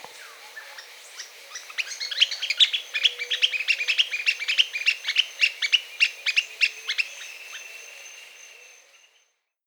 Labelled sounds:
Yellow Tyrannulet (Capsiempis flaveola)
- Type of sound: call, song
- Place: Mana Dulce, Cundinamarca, Colombia
- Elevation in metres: 380
- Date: 2020-03-28 09:30